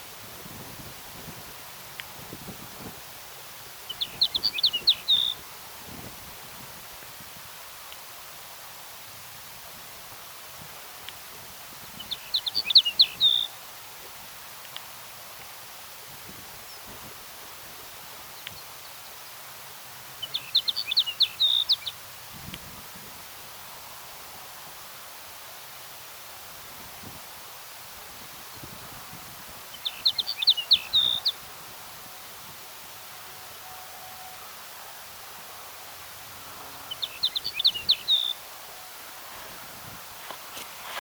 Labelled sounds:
Bell's Sparrow (Artemisiospiza belli)
- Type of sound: song